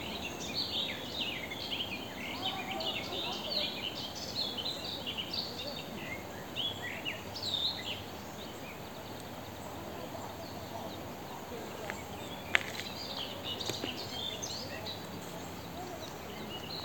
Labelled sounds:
Garden Warbler (Sylvia borin)
- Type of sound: song
- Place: Oviedo (near Soto de Ribera), Asturias, Principado de Asturias, Spain
- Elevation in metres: 120
- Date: 2020-07-05 11:10